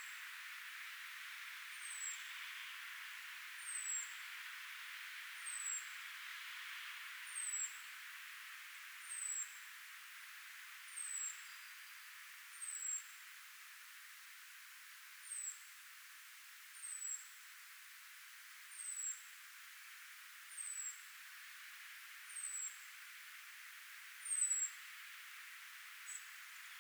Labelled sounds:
European Robin (Erithacus rubecula)